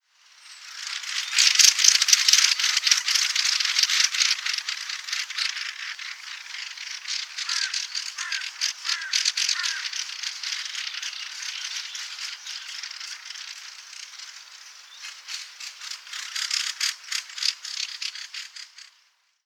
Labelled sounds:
Fieldfare (Turdus pilaris)
- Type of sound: alarm call, flight call
- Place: Staupshaugen, Levanger, Nord-Trøndelag, Norway
- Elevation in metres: 20
- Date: 2015-05-14 08:00
- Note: Colony breeders chasing intruding Hooded Crow